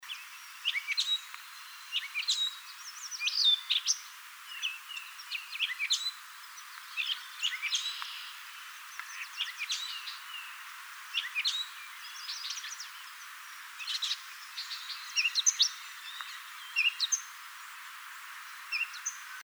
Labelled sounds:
Grey Catbird (Dumetella carolinensis)
- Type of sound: song
- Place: Paint Creek Trail--Adams to Kern, Oakland County, Michigan, United States
- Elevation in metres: 280
- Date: 2016-05-10 08:00